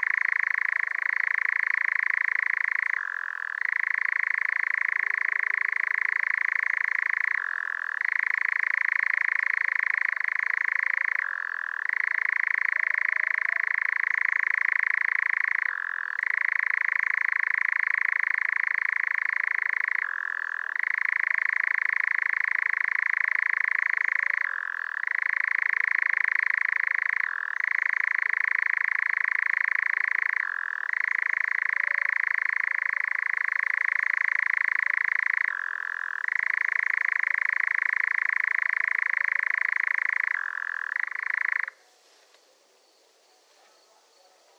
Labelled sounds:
European Nightjar (Caprimulgus europaeus)
- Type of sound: song